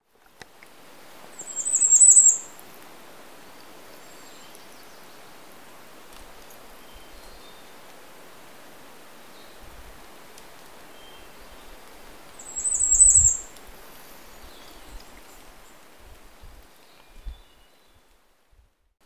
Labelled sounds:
Bay-breasted Warbler (Setophaga castanea)
- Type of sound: song
- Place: Murphy Brook to Chain Lake Stream, Economy, Colchester County, Nova Scotia, Canada
- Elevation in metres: 220
- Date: 2021-07-02 08:54